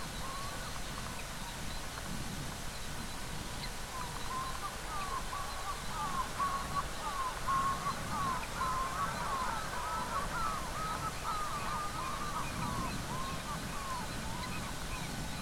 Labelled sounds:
Giant Snipe (Gallinago undulata)
- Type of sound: ID certainty 100%. (Archiv. tape 381 side A track 17 seq. B)